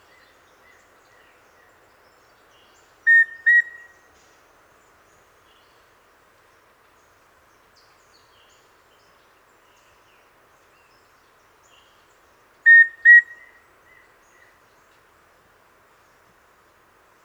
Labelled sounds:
Rufous-breasted Antthrush (Formicarius rufipectus)
- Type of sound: song